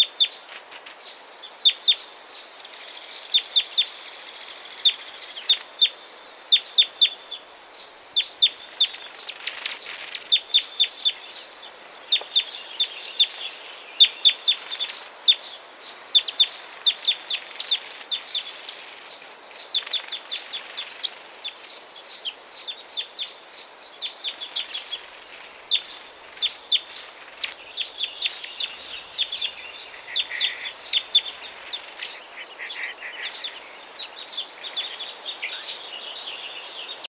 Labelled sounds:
Red Crossbill (Loxia curvirostra)
- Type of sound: call